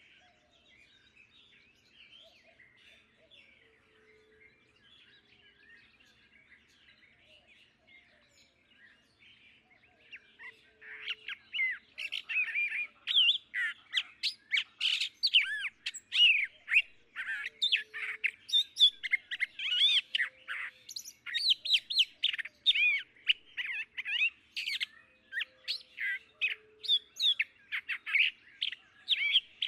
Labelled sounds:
Long-billed Thrasher (Toxostoma longirostre)
- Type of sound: song